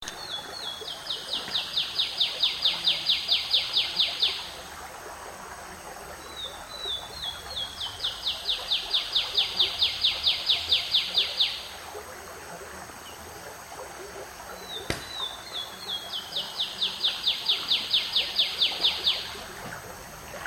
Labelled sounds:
Buff-rumped Warbler (Myiothlypis fulvicauda)
- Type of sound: call, song
- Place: Chile, South of SiksaTingni, Honduras
- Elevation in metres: 150
- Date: 2017-05-14 13:00